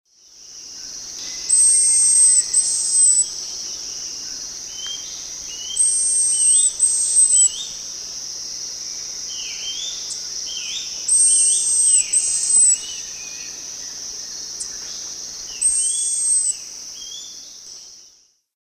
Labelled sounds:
Masked Tanager (Stilpnia nigrocincta)
- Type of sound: alarm call
- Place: Sucumbíos: 'La Selva Jungle Lodge', n bank Río Napo, Ecuador
- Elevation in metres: 220